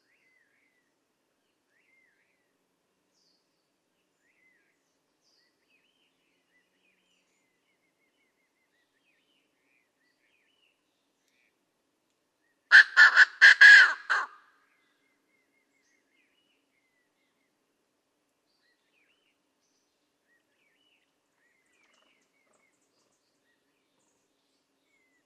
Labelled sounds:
Koklass Pheasant (Pucrasia macrolopha)
- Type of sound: call